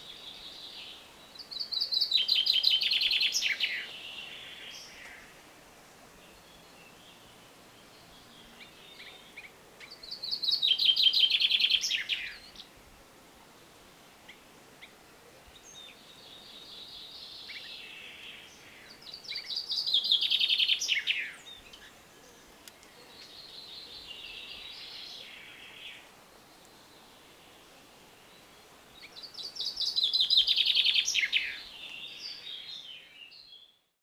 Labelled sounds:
Common Chaffinch (Fringilla coelebs)
- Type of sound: song